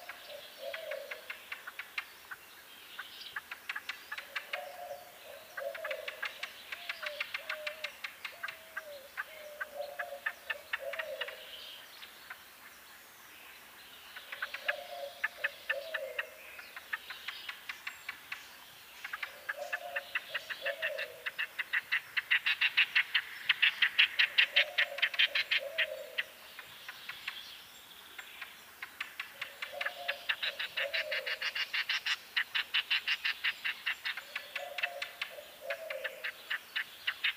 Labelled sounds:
Cactus Wren (Campylorhynchus brunneicapillus)
- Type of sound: call